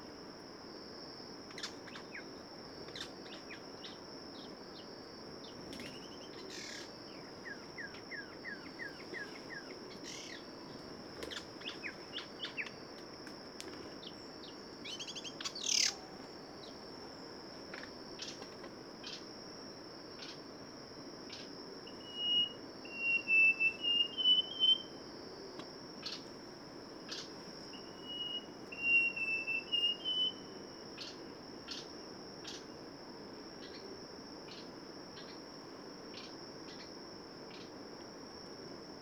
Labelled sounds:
Rusty Mouse-warbler (Origma murina)
- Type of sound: song